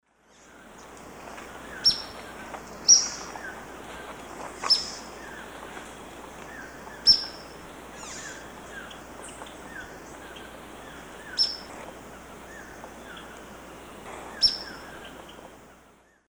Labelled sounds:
Ornate Flycatcher (Myiotriccus ornatus)
- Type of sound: call
- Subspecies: phoenicurus
- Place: Napo: Volcán Sumaco, Ecuador
- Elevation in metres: 1700
- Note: Moore et al. 2013: Bird Sounds of Ecuador DVD From perch and in flight